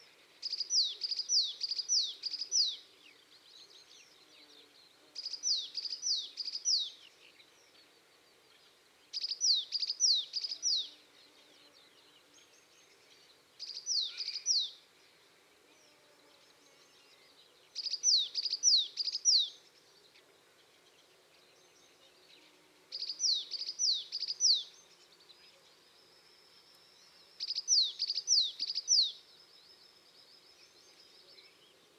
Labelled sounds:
Azure Tit (Cyanistes cyanus)
- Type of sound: song, countersong
- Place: Ivolginsky District, Buryatiya Republits, Russian Federation
- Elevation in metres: 500
- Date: 2019-06-24 06:00